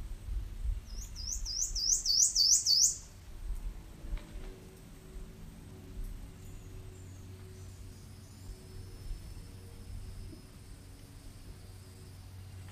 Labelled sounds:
Prothonotary Warbler (Protonotaria citrea)